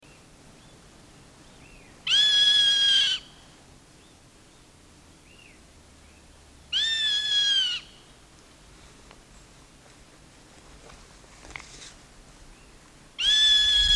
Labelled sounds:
White-throated Hawk (Buteo albigula)
- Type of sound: call
- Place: Rio Negro; Bariloche, Cerro Otto, Argentina
- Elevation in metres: 1400
- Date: 2003-01-21